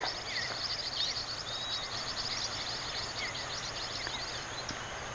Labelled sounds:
Green-rumped Parrotlet (Forpus passerinus)
- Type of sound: flight call
- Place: Bachaquero, Venezuela
- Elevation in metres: 15
- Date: 2011-03-14